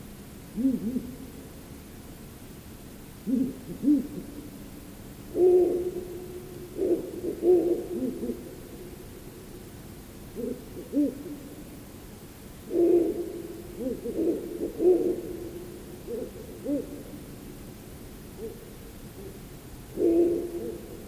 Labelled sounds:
Ural Owl (Strix uralensis)
- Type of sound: song